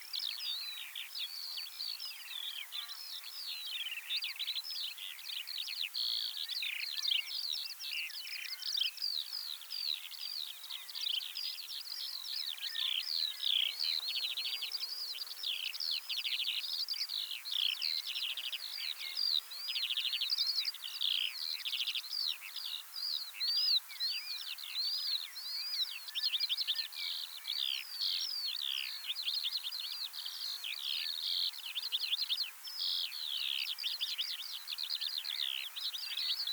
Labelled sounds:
Eurasian Skylark (Alauda arvensis)
- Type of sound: song